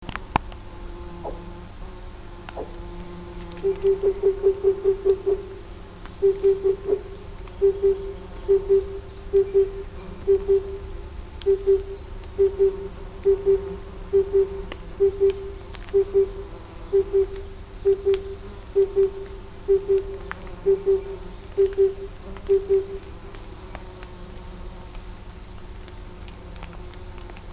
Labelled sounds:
Oriental Cuckoo (Cuculus optatus)
- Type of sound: song
- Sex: male
- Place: Gornyy Khutor, Chernigovskiy rayon, Primorskiy kray, Russian Federation
- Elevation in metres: 180
- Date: 2015-05-17 16:30